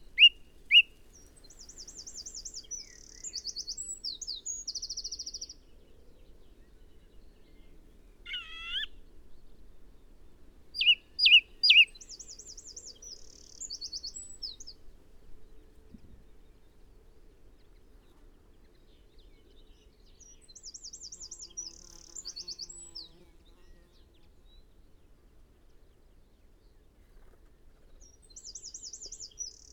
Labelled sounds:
Song Thrush (Turdus philomelos)
- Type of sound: song
- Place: Ryedale District (near West Lutton), North Yorkshire, England, United Kingdom
- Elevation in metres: 100
- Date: 2017-06-17 08:19